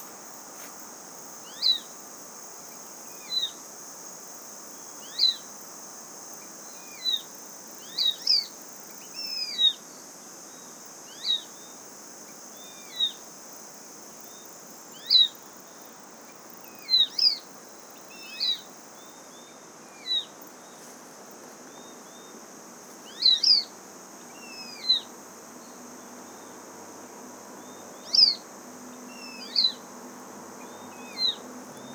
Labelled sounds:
Maranon Spinetail (Synallaxis maranonica)
- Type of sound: song